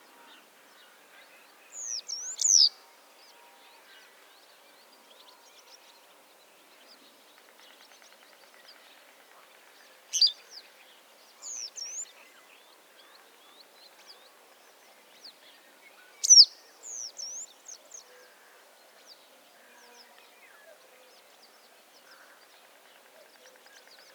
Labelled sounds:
Western Yellow Wagtail (Motacilla flava)